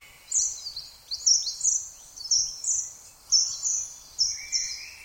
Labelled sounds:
Short-toed Treecreeper (Certhia brachydactyla)
- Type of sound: call
- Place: Forest de Cedres, Morocco
- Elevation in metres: 2000
- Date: 2012-04-27 06:00